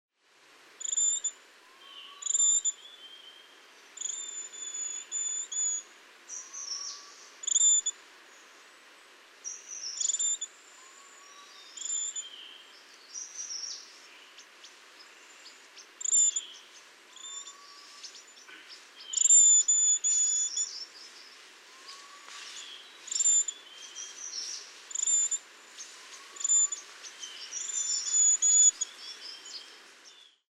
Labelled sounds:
Beautiful Sibia (Heterophasia pulchella)
- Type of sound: call
- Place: Eagle Nest pass area, Arrunachal Pradesh, India
- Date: 2018-03-31 06:30